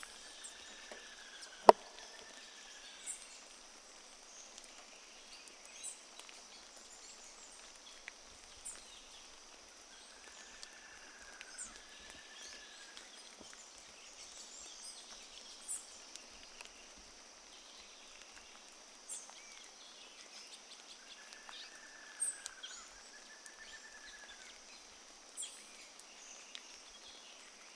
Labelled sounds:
Green-headed Tanager (Tangara seledon)
- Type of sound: call